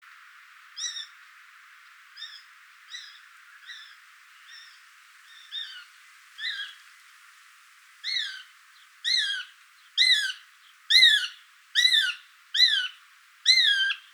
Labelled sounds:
Eurasian Sparrowhawk (Accipiter nisus)
- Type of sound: begging call, call
- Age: juvenile
- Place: Mława (near Mlawa), Mława County, Masovian Voivodeship, Poland
- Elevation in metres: 140
- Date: 2013-07-24 17:30
- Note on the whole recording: Habitat: farmland - 1 ha of a mixed forest. Recording distance ca 10 m (Olympus LS-3)